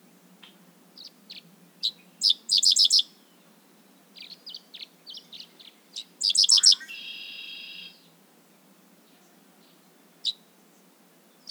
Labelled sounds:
Dickcissel (Spiza americana)
- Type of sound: song